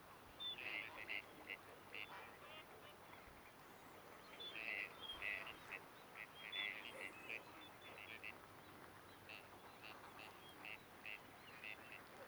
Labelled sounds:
Gadwall (Mareca strepera)
- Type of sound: call
- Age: adult
- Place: Gmina Stegna, Nowy Dwór Gdański County, Pomeranian Voivodeship, Poland
- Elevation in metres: 0
- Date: 2023-09-20 20:00